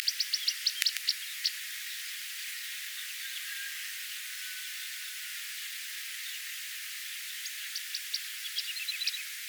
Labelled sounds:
Western Rock Nuthatch (Sitta neumayer)
- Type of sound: call
- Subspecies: zarudnyi
- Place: Ovacık, Kemer, Antalya Province, Turkey
- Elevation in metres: 1000
- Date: 2014-06-23 07:10